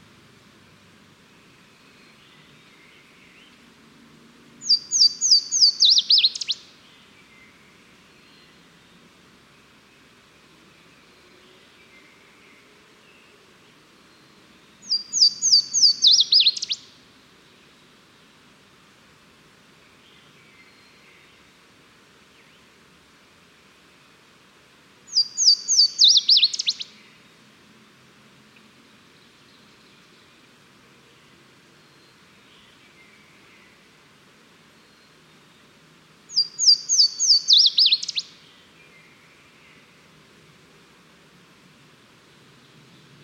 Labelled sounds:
Louisiana Waterthrush (Parkesia motacilla)
- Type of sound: song